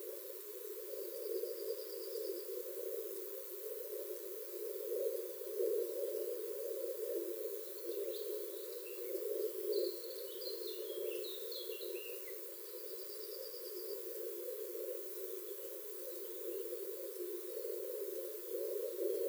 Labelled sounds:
Eurasian Blackcap (Sylvia atricapilla)
- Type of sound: song